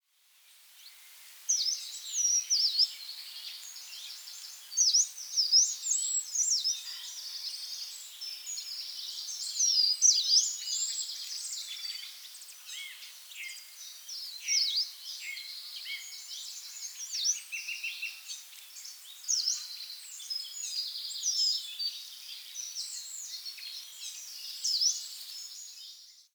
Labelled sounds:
Yellow-browed Warbler (Phylloscopus inornatus)
- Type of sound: call, song
- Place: Krimbos, De Cocksdorp, Texel, Noord-Holland, Netherlands
- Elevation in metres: 0
- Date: 2021-05-01 13:30